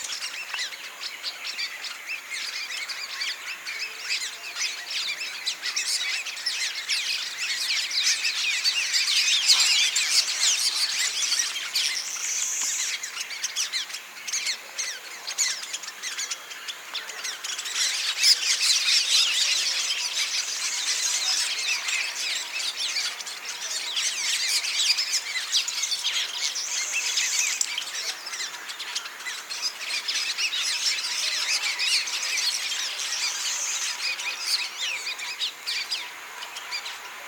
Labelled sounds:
Vieillot's Black Weaver (Ploceus nigerrimus)